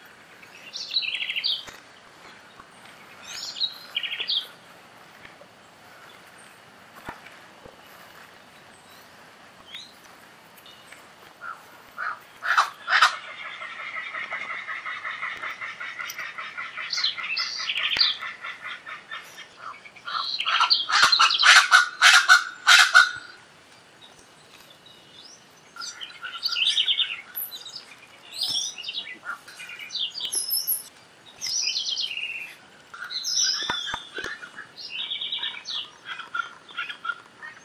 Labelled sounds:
House Wren (Troglodytes aedon)
- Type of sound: song
- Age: adult
- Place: Maceió, Maceió, State of Alagoas, Brazil
- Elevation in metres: 60
- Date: 2022-01-08 5:39